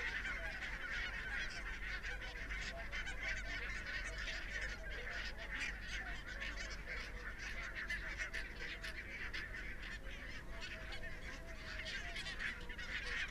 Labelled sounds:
Barnacle Goose (Branta leucopsis)